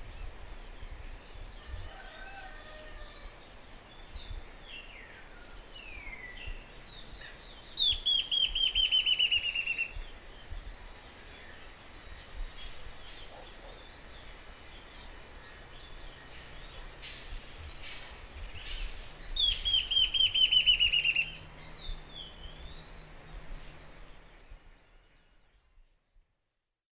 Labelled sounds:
Duida Woodcreeper (Lepidocolaptes duidae)
- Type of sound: song